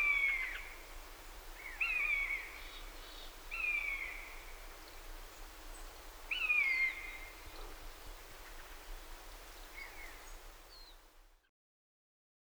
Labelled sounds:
Common Buzzard (Buteo buteo)
- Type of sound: flight call